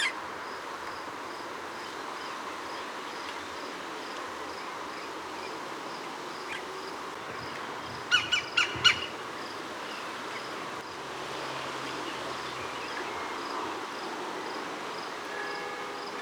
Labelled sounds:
European Green Woodpecker (Picus viridis)
- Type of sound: call